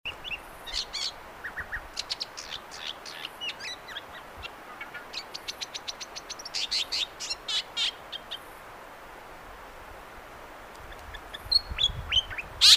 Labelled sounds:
Great Woodswallow (Artamus maximus)
- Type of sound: song
- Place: Papua New Guinea 'Ambua Lodge', Southern Highlands, Papua New Guinea
- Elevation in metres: 2100
- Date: 2009-08-04 13:00